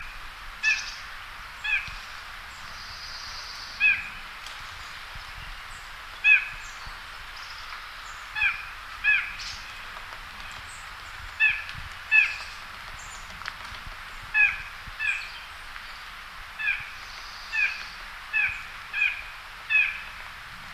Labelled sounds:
White-breasted Nuthatch (Sitta carolinensis)
- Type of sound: call
- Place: Cuyamaca State Park, CA, United States
- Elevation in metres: 1000
- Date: 2007-02-20 11:00
- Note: ID certainty 100%. (Archiv. tape 500 side A track 497 seq. A)